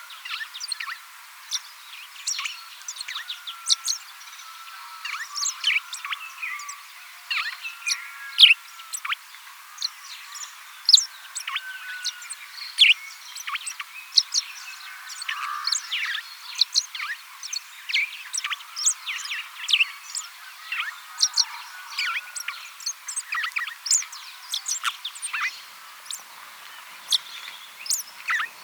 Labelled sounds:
Kenya Sparrow (Passer rufocinctus)
- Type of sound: call, song
- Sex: male
- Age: adult
- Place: North Kinangop (near Ndunyu Njeru), North Kinangop, Nyandarua County, Kenya
- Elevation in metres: 2500
- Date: 2022-04-11 06:30
- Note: song of a male